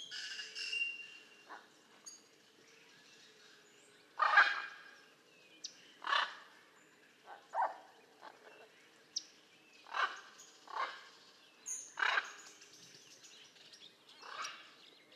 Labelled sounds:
Military Macaw (Ara militaris)
- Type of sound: call